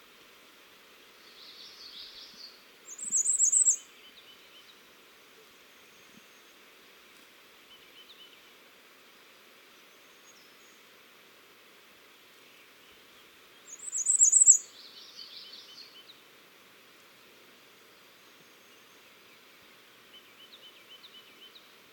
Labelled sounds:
Bay-breasted Warbler (Setophaga castanea)
- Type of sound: song
- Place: Scott Bog Road, Coos Co., New Hampshire, United States
- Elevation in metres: 600
- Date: 2021-06-18 05:00